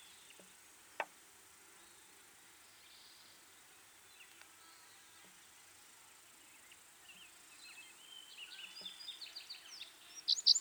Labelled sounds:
Lazuli Bunting (Passerina amoena)
- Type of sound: song